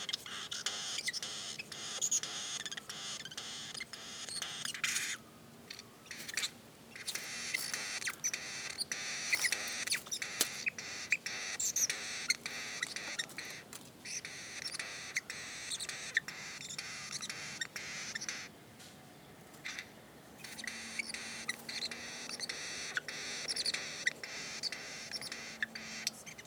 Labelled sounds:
Regent Bowerbird (Sericulus chrysocephalus)